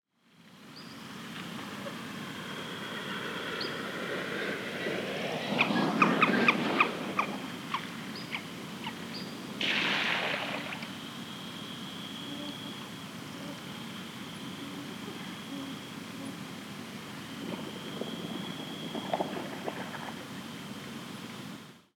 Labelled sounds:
Pink-eared Duck (Malacorhynchus membranaceus)
- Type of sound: flight call
- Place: Mount Wood Homestead area, Sturt NP, New South Wales, Australia
- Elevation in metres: 130
- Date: 2020-08-27 18:00
- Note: A few calls from a bird in flight coming in to land